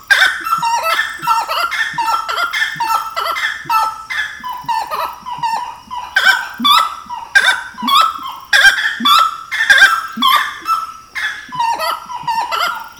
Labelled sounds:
Grey-cowled Wood Rail (Aramides cajaneus)
- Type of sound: song